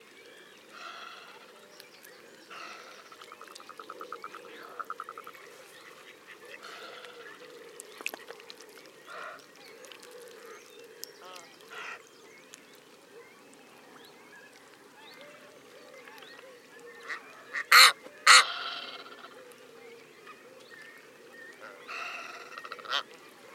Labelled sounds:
Egyptian Goose (Alopochen aegyptiaca)
- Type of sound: call
- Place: Great Britain (near Layer Breton), Essex, England, United Kingdom
- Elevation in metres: 20
- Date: 2021-08-02 06:30
- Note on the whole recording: A number of birds of and by the reservoir, including adults and well-grown young